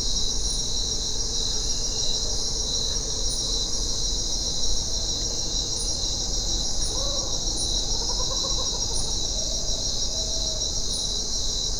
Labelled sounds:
Pacific Screech Owl (Megascops cooperi)
- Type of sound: song